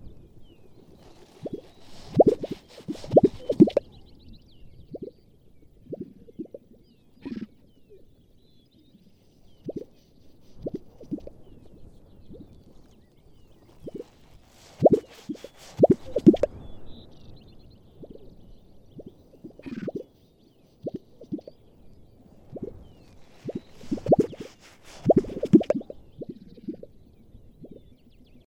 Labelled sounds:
Gunnison Grouse (Centrocercus minimus)
- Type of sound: lekking